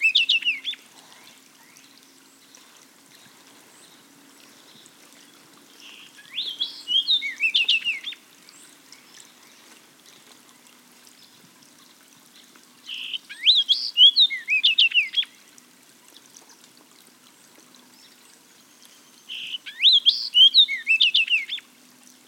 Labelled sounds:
Red Fox Sparrow (Passerella iliaca)
- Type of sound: song